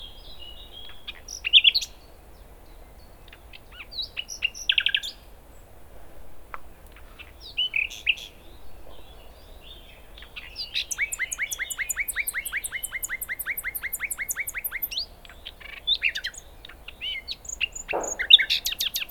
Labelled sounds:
Common Nightingale (Luscinia megarhynchos)
- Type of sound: song
- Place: Oostduinen, Meijendel, Den Haag, Netherlands
- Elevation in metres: 0
- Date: 2011-04-25 14:15